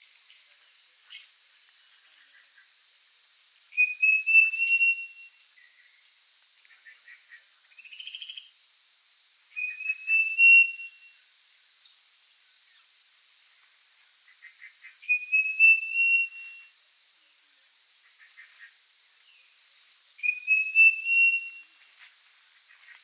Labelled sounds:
Scaly-breasted Illadopsis (Illadopsis albipectus)
- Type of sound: song